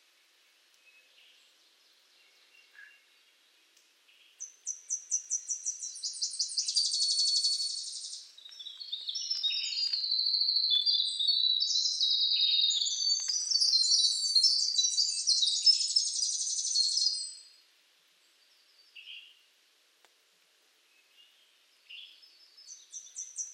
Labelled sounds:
Winter Wren (Troglodytes hiemalis)
- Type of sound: song